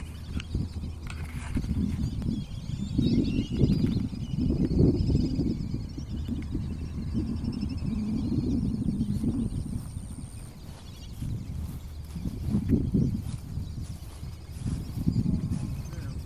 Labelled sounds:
Black-bellied Whistling Duck (Dendrocygna autumnalis)
- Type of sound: flight call
- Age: adult, juvenile
- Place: Lagunas de Oxidacion, El Progreso, Yoro, Honduras
- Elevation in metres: 30
- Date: 2019-12-24 09:00